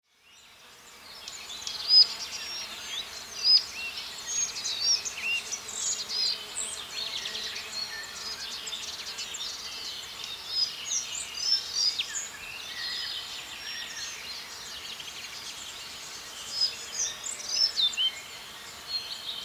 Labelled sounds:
Collared Flycatcher (Ficedula albicollis)
- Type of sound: song
- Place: Naturpark Stromberg-Heuchelberg, Baden-Württemberg, Germany
- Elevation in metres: 300
- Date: 2015-04-27